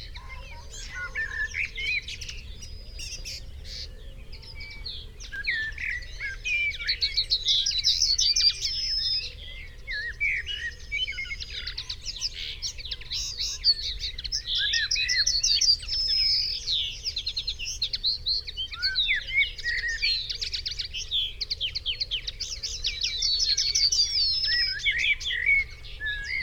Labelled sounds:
Yellowhammer (Emberiza citrinella)
- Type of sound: song